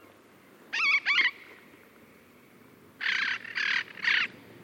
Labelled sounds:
Yellow-eared Parrot (Ognorhynchus icterotis)
- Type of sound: call
- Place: RNN El Loro Orejiamarillo, Jardin, Antioquia, Colombia
- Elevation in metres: 2000
- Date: 2017-01-06 16:00